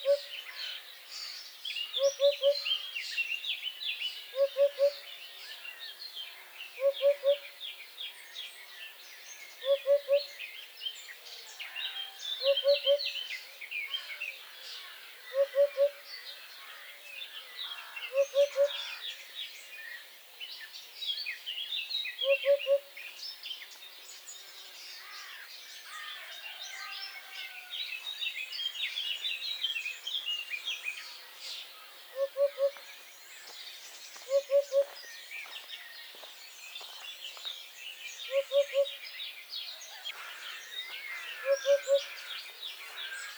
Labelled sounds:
Eurasian Hoopoe (Upupa epops)